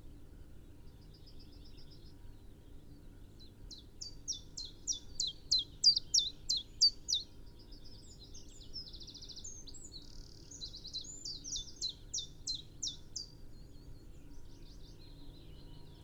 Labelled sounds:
Common Chiffchaff (Phylloscopus collybita)
- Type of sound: song